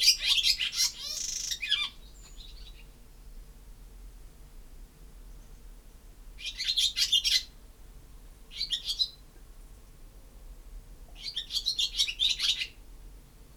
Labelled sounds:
Barn Swallow (Hirundo rustica)
- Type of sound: call